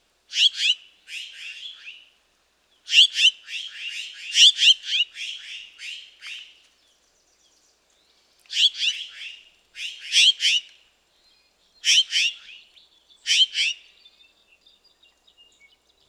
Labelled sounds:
Transvolcanic Jay (Aphelocoma ultramarina)
- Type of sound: call